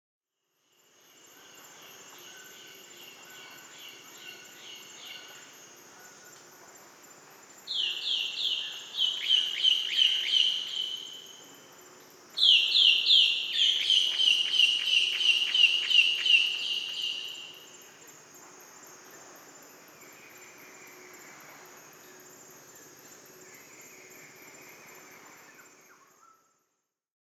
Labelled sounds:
Red-cheeked Parrot (Geoffroyus geoffroyi)
- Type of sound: call
- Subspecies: pucherani
- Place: near Marandan Weser, Batanta, Indonesia
- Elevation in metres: 30
- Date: 2019-08-24 15:30